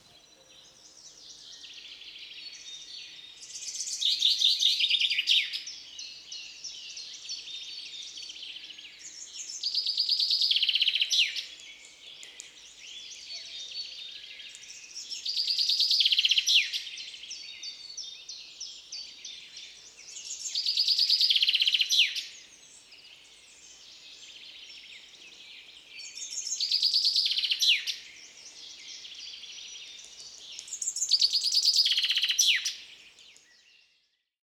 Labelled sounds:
Common Chaffinch (Fringilla coelebs)
- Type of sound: song